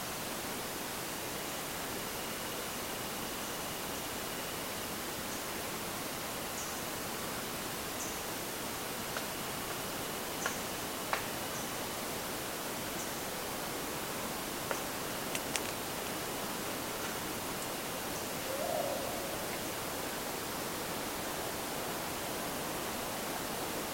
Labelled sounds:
African Wood Owl (Strix woodfordii)
- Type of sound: call